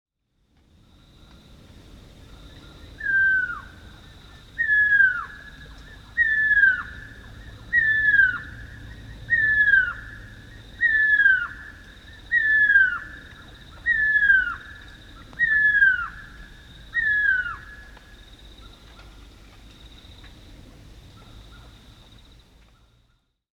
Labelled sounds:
Pearl-spotted Owlet (Glaucidium perlatum)
- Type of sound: song
- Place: Northern Tuli Game Reserve, Botswana
- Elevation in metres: 550
- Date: 2023-09-08 04:00